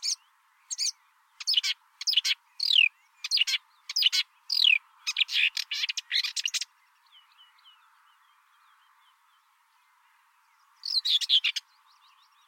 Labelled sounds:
Marsh Warbler (Acrocephalus palustris)
- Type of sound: song